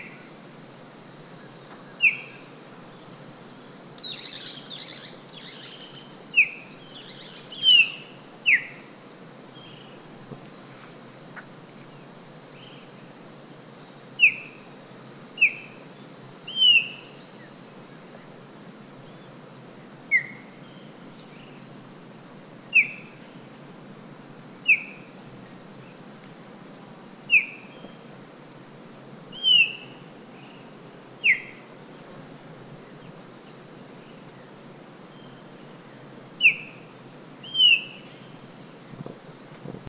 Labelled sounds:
Chopi Blackbird (Gnorimopsar chopi)
- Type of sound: call